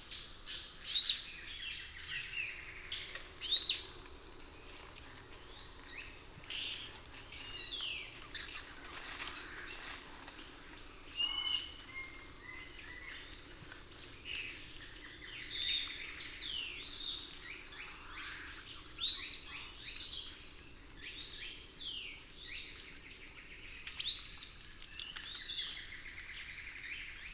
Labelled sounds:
Zimmer's Flatbill (Tolmomyias assimilis)
- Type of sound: call